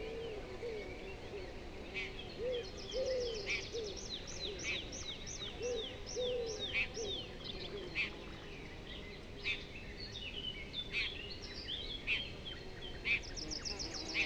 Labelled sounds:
Red-backed Shrike (Lanius collurio)
- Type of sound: song